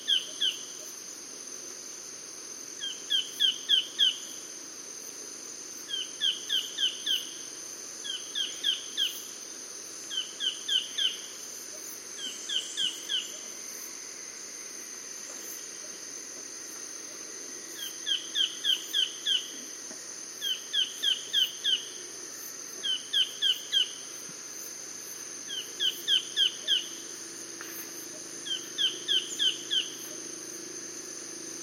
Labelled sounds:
Talaud Kingfisher (Todiramphus enigma)
- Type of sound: song